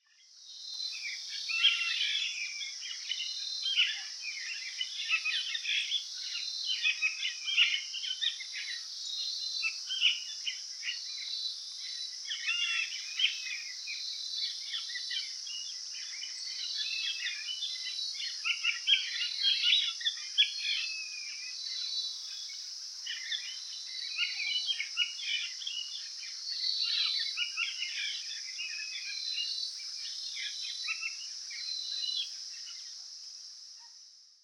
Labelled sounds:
Black Bulbul (Hypsipetes leucocephalus)
- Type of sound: call
- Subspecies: psaroides
- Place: Nagarkot (south), Kavrepalanchok District, Bagmati Province, Nepal
- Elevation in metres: 2100
- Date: 2023-10-10 14:45